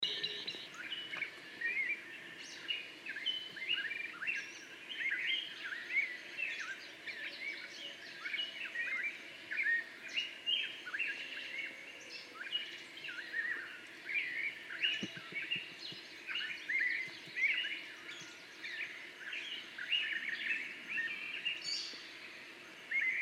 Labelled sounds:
Rufous-backed Thrush (Turdus rufopalliatus)
- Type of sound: song
- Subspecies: rufopalliatus
- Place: Cañón Cieneguilla, Alamos, Sonora, MX, Mexico
- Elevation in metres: 400
- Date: 2018-07-22 05:19
- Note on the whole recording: songs from several in a basin, a dawn chorus of robins; second of two recordings of these birds (the other is XC448328)